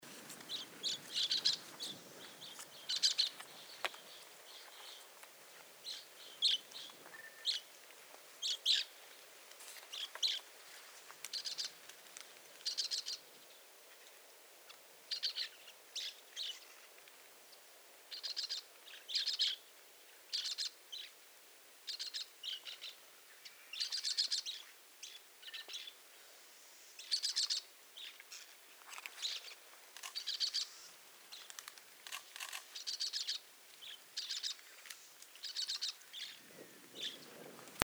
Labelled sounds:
Mountain Parakeet (Psilopsiagon aurifrons)
- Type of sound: call
- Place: Lomas de Lachay, Lima, Peru
- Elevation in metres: 150
- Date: 2013-12-12 09:30
- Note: Natural vocalizations from a flock of about 30+ parakeets in planted tamarisks. The higher calls may be begging calls?